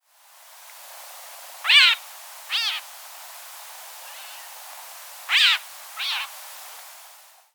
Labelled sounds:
Mourning Sierra Finch (Rhopospina fruticeti)
- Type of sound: call
- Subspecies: coracina
- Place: Visviri, Chile
- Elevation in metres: 4100
- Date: 2019-08-02 10:00